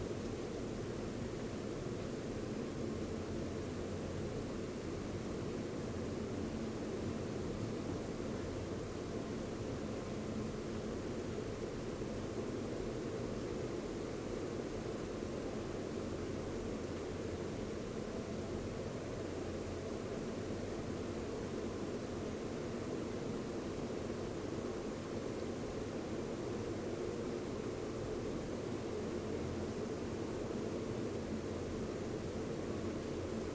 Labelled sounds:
Western Barn Owl (Tyto alba)
- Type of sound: call